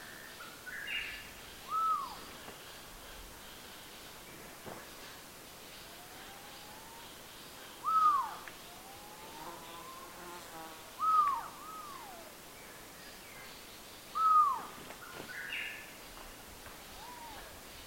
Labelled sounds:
Bar-tailed Trogon (Apaloderma vittatum)
- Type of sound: call